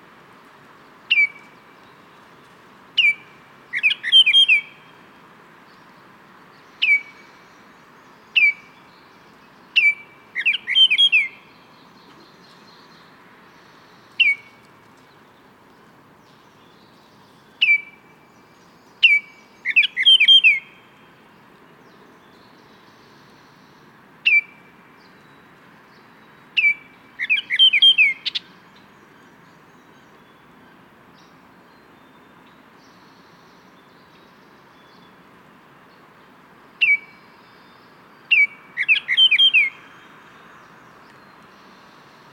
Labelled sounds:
Baltimore Oriole (Icterus galbula)
- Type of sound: song